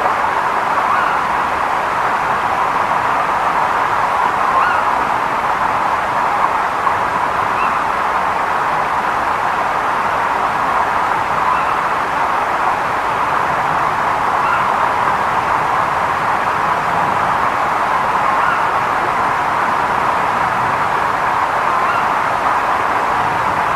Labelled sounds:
Tawny Owl (Strix aluco)